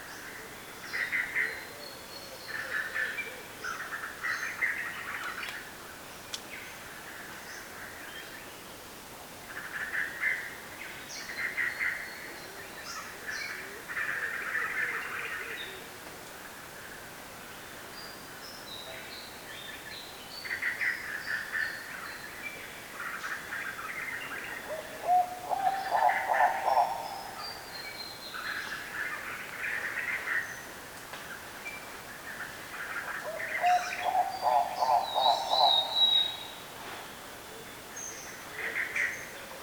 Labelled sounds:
Little Greenbul (Eurillas virens)
- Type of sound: song
- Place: Suni camp, Chita Forest, southern Udzungwa Scarp, Tanzania
- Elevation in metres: 1502
- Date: 2019-07-14 08:08